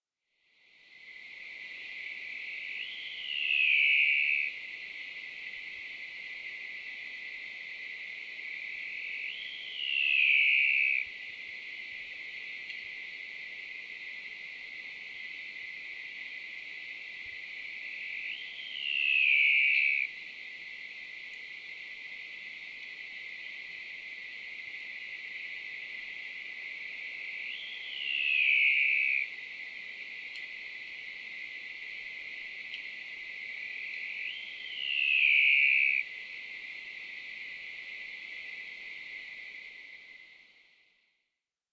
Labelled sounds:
Swallow-tailed Nightjar (Uropsalis segmentata)
- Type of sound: song
- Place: Manu road high, Peru
- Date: 2009-07-20 05:00
- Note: ID certainty 100%. (Archiv. tape 541 side A track 122 seq. A)